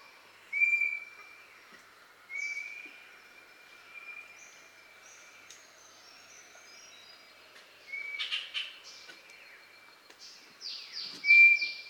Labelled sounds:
Grey-headed Robin (Heteromyias cinereifrons)
- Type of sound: song